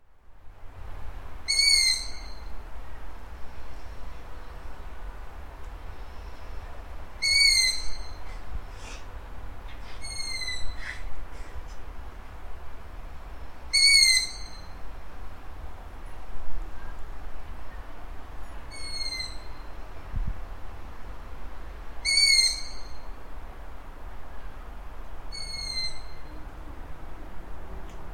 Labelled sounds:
Long-eared Owl (Asio otus)
- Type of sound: call
- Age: juvenile
- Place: Köln, Köln, Nordrhein-Westfalen, Germany
- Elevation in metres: 50
- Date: 2018-06-24 23:00
- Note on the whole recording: • Rode VideoMic ME on iPhone 7 • Noisereduction in Audacity • two juvenile Long-eared Owls in trees